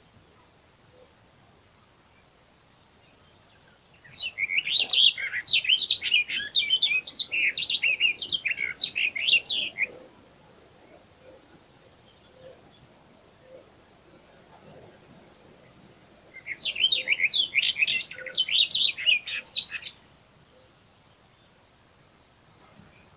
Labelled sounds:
Barred Warbler (Curruca nisoria)
- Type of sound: song